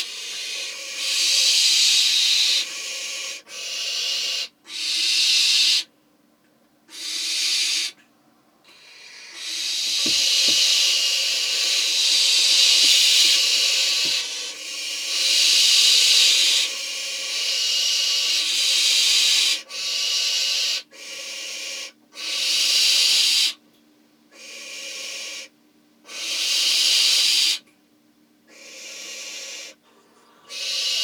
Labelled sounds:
Western Barn Owl (Tyto alba)
- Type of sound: begging call